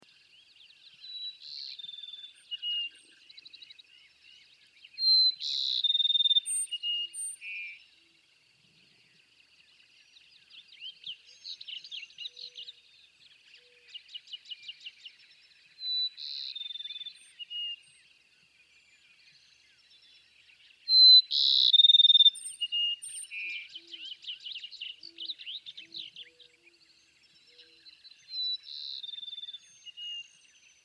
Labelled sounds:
Cassin's Sparrow (Peucaea cassinii)
- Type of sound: dawn song
- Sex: male
- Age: adult
- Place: Leslie Canyon National Wildlife Refuge, Cochise County, Arizona, United States
- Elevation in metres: 1400
- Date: 2020-07-04 04:40
- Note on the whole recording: interval altered at 1:04; singing from clump of 2-3 m mesquites; others in the background